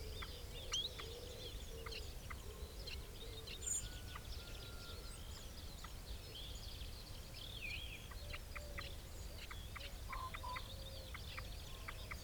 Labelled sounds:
Common Chiffchaff (Phylloscopus collybita)
- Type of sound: call
- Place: Ryedale District (near Helperthorpe), North Yorkshire, England, United Kingdom
- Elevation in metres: 80
- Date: 2016-06-06 04:52
- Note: Chiffchaff calls ... not filtered ... lavalier mics on garden canes T bar ... bird approaching nest ... background noise ... time edited